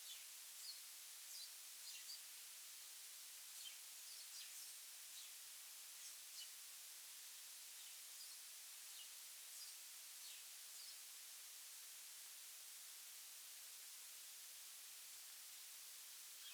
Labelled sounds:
Eurasian Tree Sparrow (Passer montanus)